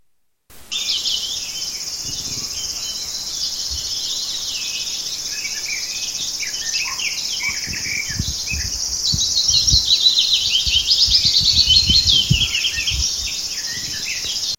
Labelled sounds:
River Warbler (Locustella fluviatilis)
- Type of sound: song
- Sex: male
- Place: Skara Municipality, Västra Götaland County, Sweden
- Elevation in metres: 120
- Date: 2023-05-27 08:00